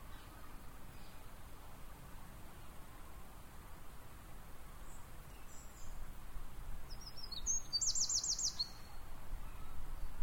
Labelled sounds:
Eurasian Wren (Troglodytes troglodytes)
- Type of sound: song